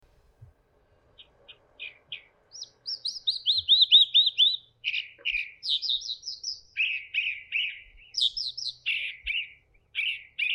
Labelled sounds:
Patagonian Mockingbird (Mimus patagonicus)
- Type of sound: imitation, song
- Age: adult
- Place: Puerto Madryn, Biedma, Chubut, Argentina
- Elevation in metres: 10
- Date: 2020-04-24 13:00